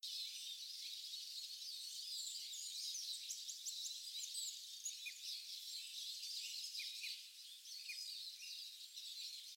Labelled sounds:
Eurasian Siskin (Spinus spinus)
- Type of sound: call
- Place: Leusden, Leusden, Utrecht, Netherlands
- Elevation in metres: 50
- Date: 2017-02-17 10:00